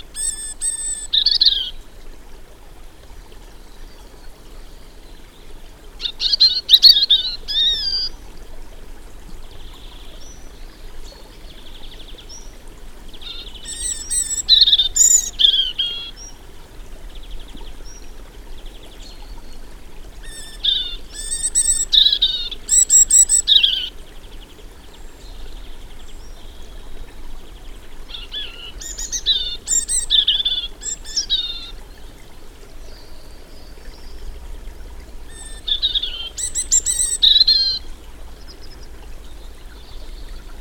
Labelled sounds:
European Robin (Erithacus rubecula)